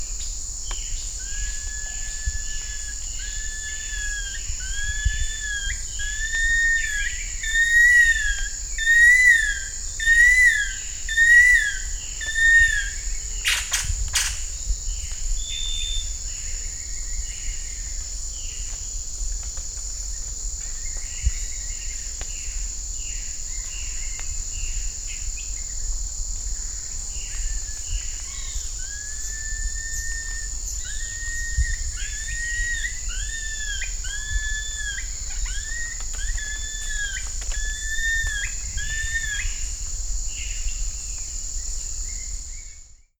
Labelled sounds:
Long-billed Woodcreeper (Nasica longirostris)
- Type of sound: call, song
- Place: Reserva Natural Palmarí, Rio Javarí, AM, Brazil
- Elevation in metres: 80
- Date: 2018-09-17 09:00